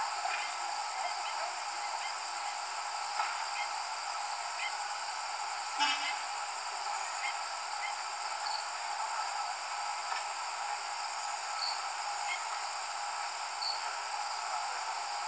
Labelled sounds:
Black-necked Stilt (Himantopus mexicanus)
- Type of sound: nocturnal flight call
- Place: Privanzas Los Mochis Ahome, Sinaloa, Mexico
- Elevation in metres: 10
- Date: 2019-08-10 21:30
- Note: 21 D microphone